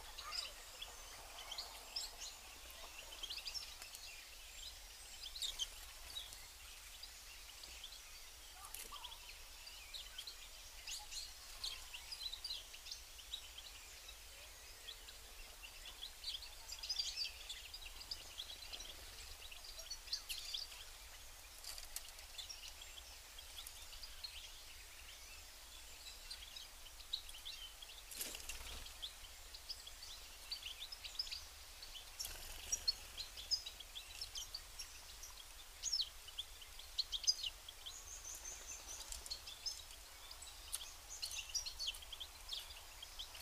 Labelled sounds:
European Goldfinch (Carduelis carduelis)